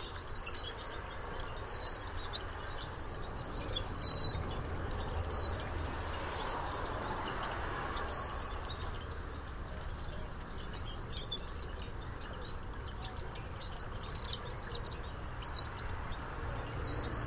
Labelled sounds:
Bronzed Cowbird (Molothrus aeneus)
- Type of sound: call